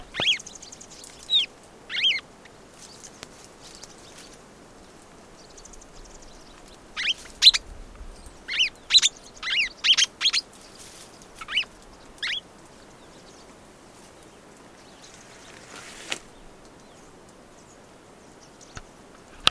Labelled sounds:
Nightingale Island Finch (Nesospiza questi)
- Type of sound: call
- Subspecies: questi
- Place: Nightingale Island, United Kingdom
- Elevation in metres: 190
- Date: 2016-04-10 10:00